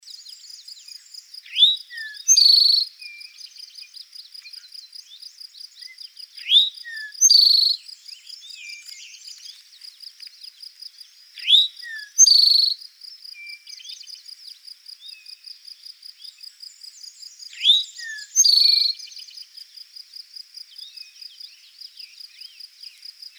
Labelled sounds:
Eastern Towhee (Pipilo erythrophthalmus)
- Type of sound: song
- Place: NE Walpack, Sussex Co., NJ, United States
- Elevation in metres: 130
- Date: 2012-05-13 14:05
- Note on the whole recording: Natural song from a male about 5m up in small cherry tree at old homestead with brushy honeysuckle and field edge